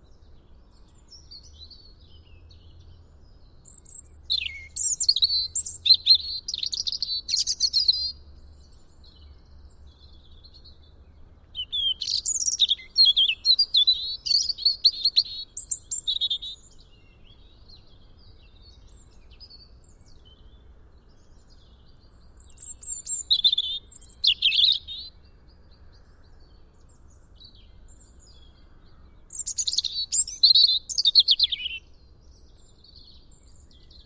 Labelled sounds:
European Robin (Erithacus rubecula)
- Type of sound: song